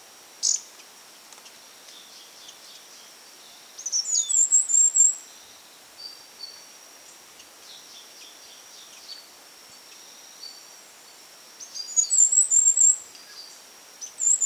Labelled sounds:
Sunda Warbler (Phylloscopus grammiceps)